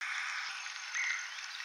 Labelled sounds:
Red-headed Woodpecker (Melanerpes erythrocephalus)
- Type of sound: call
- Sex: male
- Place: Pingree Park Rd (CR63E), Larimer County, Colorado, United States
- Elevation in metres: 2500
- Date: 2017-06-24 15:30
- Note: A single "KWRRR" call from a distant bird perched in a burnt Ponderosa Pine